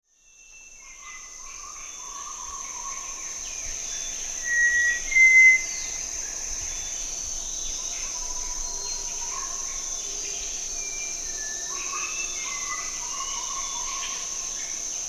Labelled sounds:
Bornean Wren-Babbler (Ptilocichla leucogrammica)
- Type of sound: call
- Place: Danum Valley, Sabah, Borneo, Malaysia
- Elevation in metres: 300